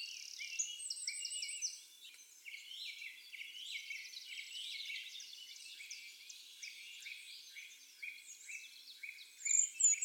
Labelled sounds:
Eurasian Treecreeper (Certhia familiaris)
- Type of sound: song